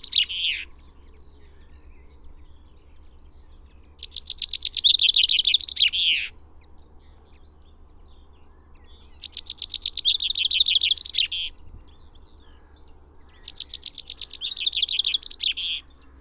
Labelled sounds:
Common Chaffinch (Fringilla coelebs)